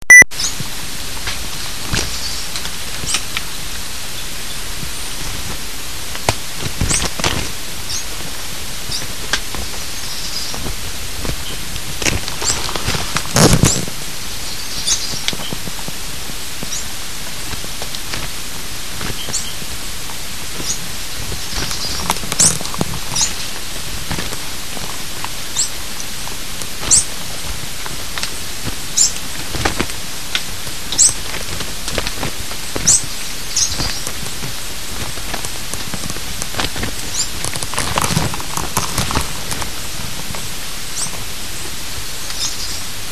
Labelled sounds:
Lacrimose Mountain Tanager (Anisognathus lacrymosus)
- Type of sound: call
- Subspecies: yariguierum
- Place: Lepipuerto, Serrania de los Yariguies, Colombia
- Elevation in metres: 2900